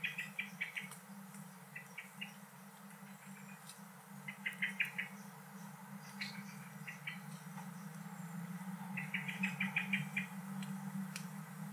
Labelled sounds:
Common Blackbird (Turdus merula)
- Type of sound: call